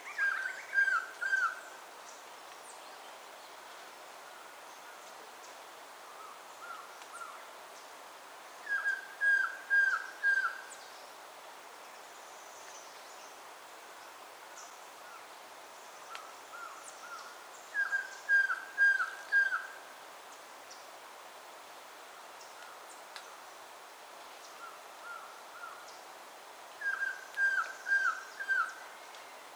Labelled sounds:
Collared Trogon (Trogon collaris)
- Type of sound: song